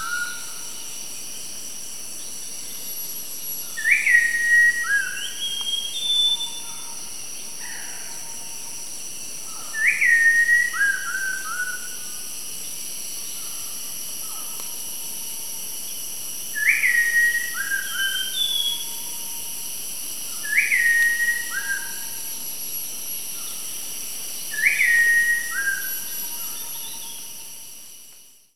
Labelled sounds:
Large Wren-Babbler (Turdinus macrodactylus)
- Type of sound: song